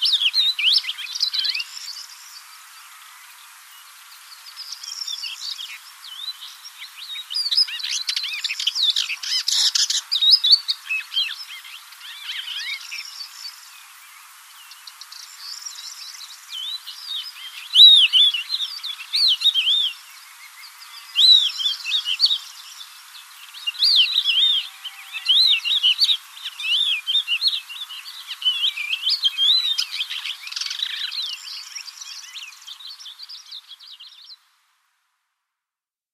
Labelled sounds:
Thekla's Lark (Galerida theklae)
- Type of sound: song
- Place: Santa Maria, Serpa, Beja, Portugal
- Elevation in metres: 140
- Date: 2016-04-21 15:00
- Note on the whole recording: song from the ground